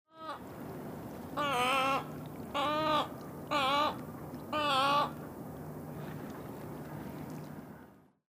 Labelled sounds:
Tricolored Heron (Egretta tricolor)
- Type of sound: call
- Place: South Padre Is, Birding and Nature Center, Cameron County, Texas, United States
- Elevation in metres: 0
- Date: 2017-12-13 13:52
- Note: hunting adult